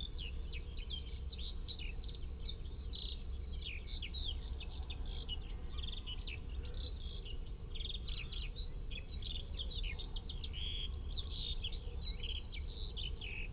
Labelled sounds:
Eurasian Skylark (Alauda arvensis)
- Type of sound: song